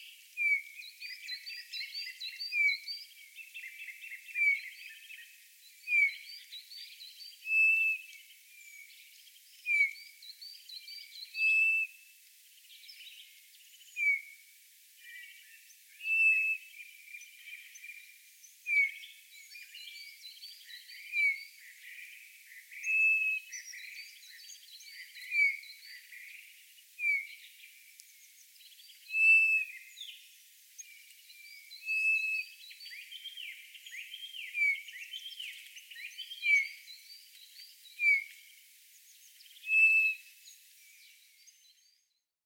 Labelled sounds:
Eurasian Bullfinch (Pyrrhula pyrrhula)
- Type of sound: call